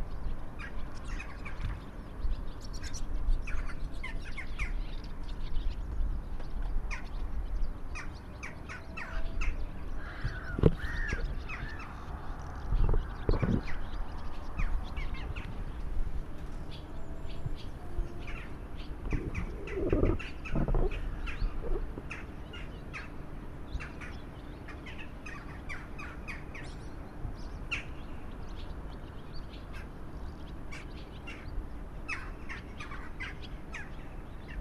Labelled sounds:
Barn Swallow (Hirundo rustica)
- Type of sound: flight call